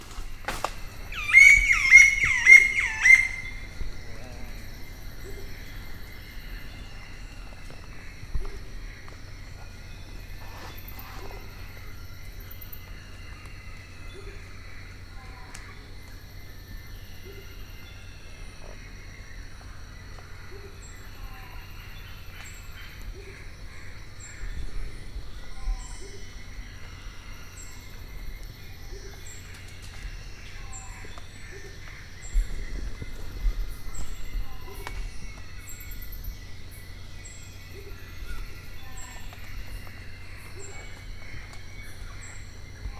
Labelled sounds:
Bar-bellied Woodcreeper (Hylexetastes stresemanni)
- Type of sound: song
- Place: CICRA, Madre de Dios, PE, Peru
- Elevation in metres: 350
- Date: 2006-08-22 06:00
- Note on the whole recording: track T1021. Habitat: Terra Firme. Weather: Clear. Perch height: 15m. Distance to observer: 30m. Id-ed by: Voice+Sight. Sex of main vocalizer: ?. Number vocalizing: 1